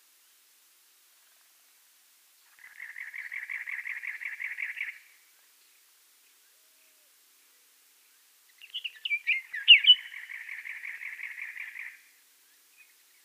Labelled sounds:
Scott's Oriole (Icterus parisorum)